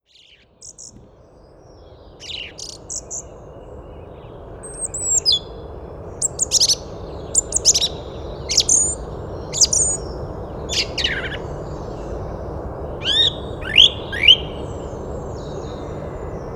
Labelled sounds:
Song Thrush (Turdus philomelos)
- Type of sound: song, traffic noise, aircraft noise
- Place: Great Britain (near Saint Mellons), Cardiff, Wales, United Kingdom
- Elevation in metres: 10
- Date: 2024-01-06 10:00